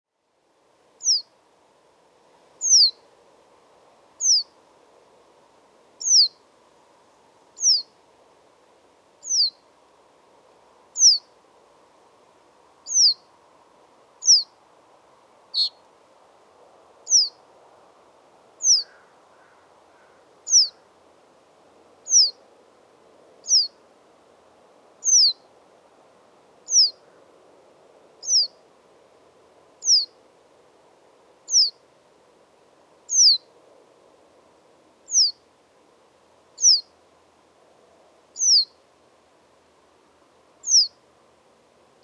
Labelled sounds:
Common Reed Bunting (Emberiza schoeniclus)
- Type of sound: call
- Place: Kråks skjutfält, Karlsborg, Västergötland, Sweden
- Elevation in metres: 100
- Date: 2013-04-21 19:03